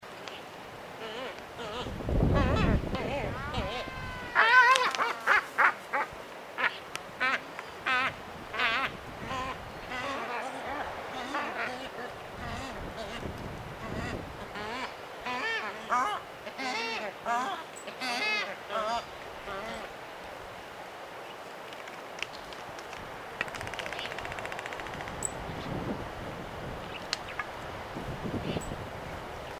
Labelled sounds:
Waved Albatross (Phoebastria irrorata)
- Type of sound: calls & bill clattering
- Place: Espanola, Galapagos, Ecuador
- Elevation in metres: 25
- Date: 2008-07-27 17:55
- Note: Variety of sounds from approx. 12 individuals at a nesting colony, including contact calls, a long squeal apparently related to pair-bondings, bill clattering from a mated pair (at 23s), and aggressive calls given as one bird chased an apparent intruder away from its nest